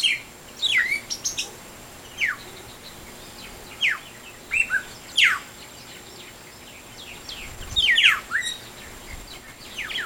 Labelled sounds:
Pearly-eyed Thrasher (Margarops fuscatus)
- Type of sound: song